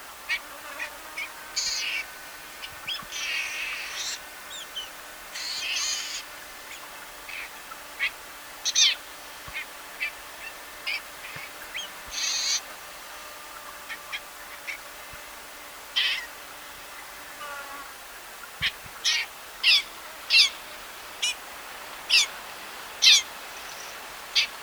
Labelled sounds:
Trumpeter Finch (Bucanetes githagineus)
- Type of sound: call